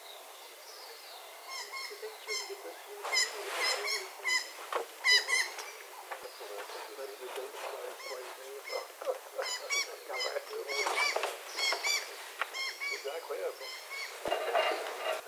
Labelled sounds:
Northern White-crowned Shrike (Eurocephalus ruppelli)
- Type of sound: call
- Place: Babati, Manyara Region, Tanzania
- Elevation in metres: 1200
- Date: 2018-06-13 18:30